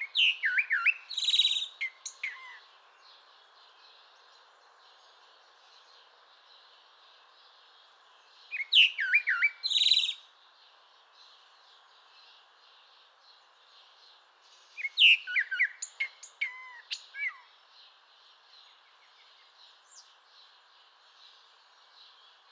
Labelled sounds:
Blue Mockingbird (Melanotis caerulescens)
- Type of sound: song